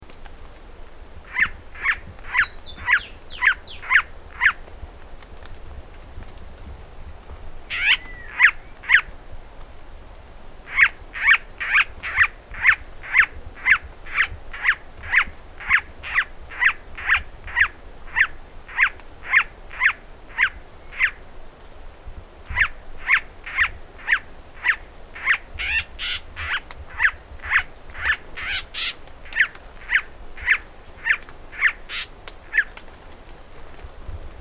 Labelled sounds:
Southern White-fringed Antwren (Formicivora grisea)
- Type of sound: call
- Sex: male
- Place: Jauru, Mato Grosso, Brazil
- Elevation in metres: 500
- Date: 2014-03-25 10:00